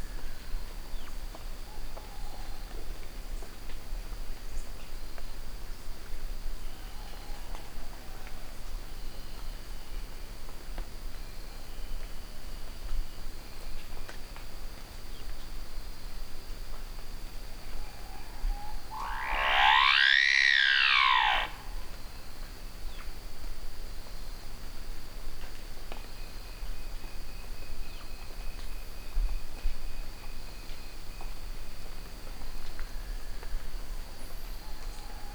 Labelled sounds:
Wattled Guan (Aburria aburri)
- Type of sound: song